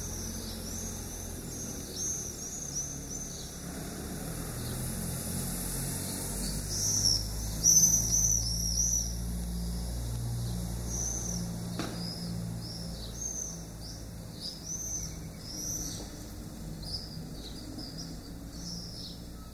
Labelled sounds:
Common Swift (Apus apus)
- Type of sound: flight call